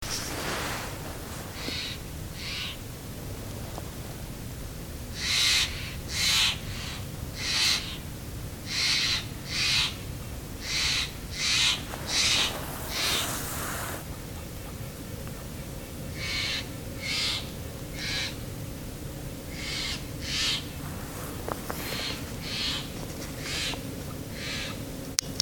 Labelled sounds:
Steller's Jay (Cyanocitta stelleri)
- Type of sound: call
- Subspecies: macrolopha
- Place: Well Gulch Trail, Lory State Park, Larimer County, Colorado, United States
- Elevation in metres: 1800
- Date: 2015-11-22 08:30
- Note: Single call notes given simultaneously by at least 2 birds. Recording amplified 16x